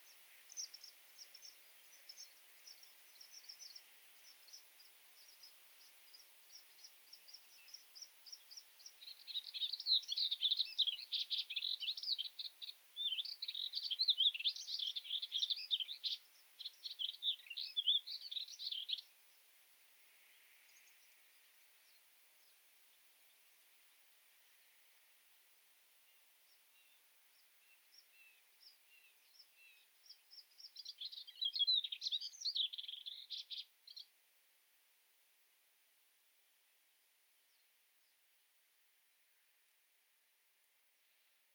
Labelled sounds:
Melodious Warbler (Hippolais polyglotta)
- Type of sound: song